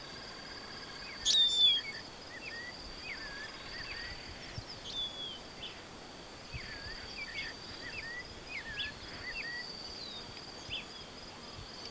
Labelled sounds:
Yellow-bellied Siskin (Spinus xanthogastrus)
- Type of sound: call
- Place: Finca Buenos Aires, Vereda Los Alpes, Recetor, Casanare, Colombia
- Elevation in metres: 1800
- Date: 2015-04-14 07:10
- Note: ID accurancy: 100%. Habitat: Pasture with dispersed trees.. Distance to mic: 20 m. Tascam DR-100MKII, Tascam DR-100MKII, Sennheiser ME66 Reference: 150414_0053